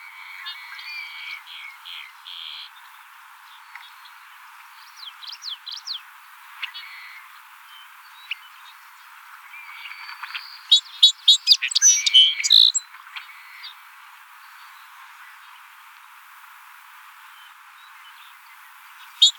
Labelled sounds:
Song Sparrow (Melospiza melodia)
- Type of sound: song